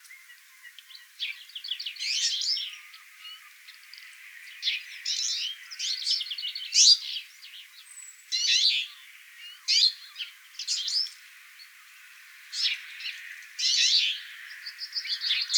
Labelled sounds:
Twite (Linaria flavirostris)
- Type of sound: call, song
- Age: adult
- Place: Straumsbukta SNI, Norway
- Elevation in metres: 10
- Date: 2021-04-25 06:00